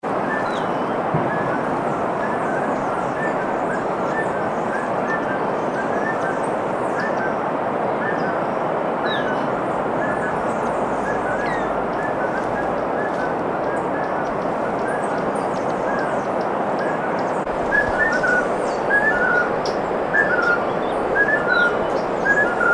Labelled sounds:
Chestnut-headed Crake (Rufirallus castaneiceps)
- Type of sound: duet
- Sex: male
- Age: adult
- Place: Casa Upano, Macas, Morona-Santiago, Ecuador
- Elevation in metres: 950
- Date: 2011-06-01 07:00